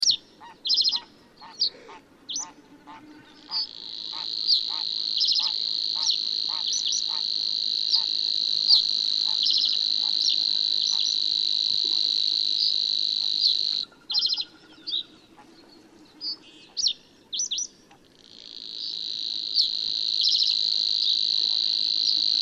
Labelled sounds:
Savi's Warbler (Locustella luscinioides)
- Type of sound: song
- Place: Tidaholms reningsverk, Västergötland, Sweden
- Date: 2008-05-01